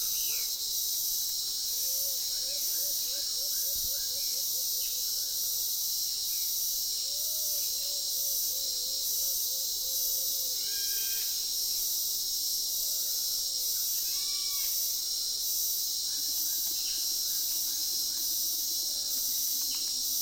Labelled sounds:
Knob-billed Fruit Dove (Ptilinopus insolitus)
- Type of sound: song
- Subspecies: insolitus
- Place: Mt. Garbuna, West New Britain Province, Papua New Guinea
- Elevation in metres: 280
- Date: 2015-04-17 07:30
- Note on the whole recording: Multiple individuals singing from roosting tree near fruiting fig